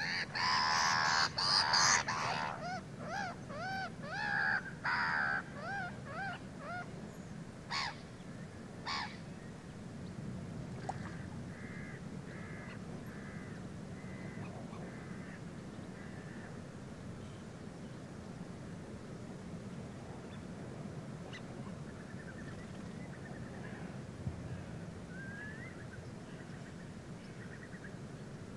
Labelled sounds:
Redwing (Turdus iliacus)
- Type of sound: nocturnal flight call